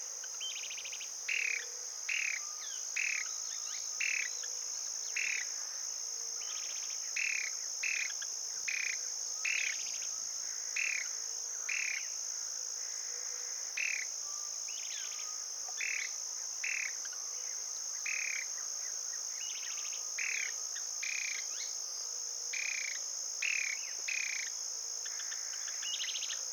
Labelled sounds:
Yellow Tyrannulet (Capsiempis flaveola)
- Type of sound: call